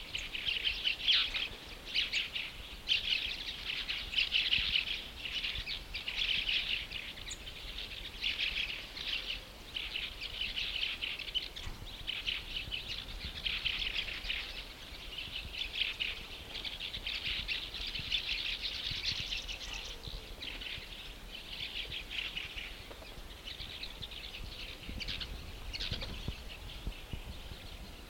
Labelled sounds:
South African Cliff Swallow (Petrochelidon spilodera)
- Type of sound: call